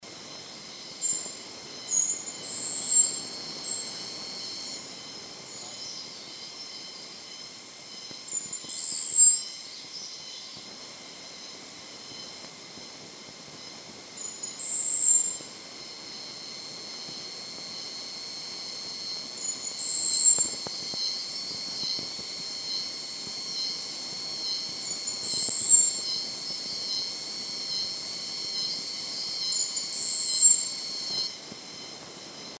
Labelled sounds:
Sulawesi Bush Warbler (Locustella castanea)
- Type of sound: song
- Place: Wolo, Kolaka Regency, South East Sulawesi, Indonesia
- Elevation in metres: 1950
- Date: 2018-09-19 08:15
- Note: This could be a new taxon. Playback experiments suggested that this taxon makes two song types, one of which (this one) is similar to those from other parts of Sulawesi, the other being a novel song (e.g. XC601648, XC601650). It is possible that the two song types are made by different members of a pair, but this requires confirmation. Both song types were heard at every elevation where Locustella were found